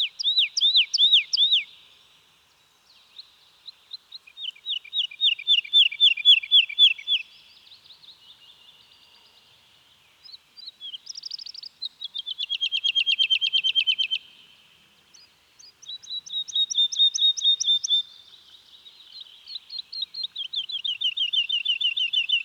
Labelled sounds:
Woodlark (Lullula arborea)
- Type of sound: song